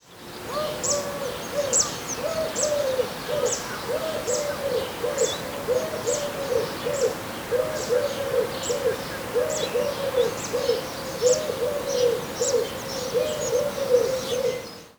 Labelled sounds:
Eurasian Collared Dove (Streptopelia decaocto)
- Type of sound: song
- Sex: male
- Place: Luz de Tavira (near Moncarapacho), Tavira, Faro District, Portugal
- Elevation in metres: 0
- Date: 2023-04-23 11:02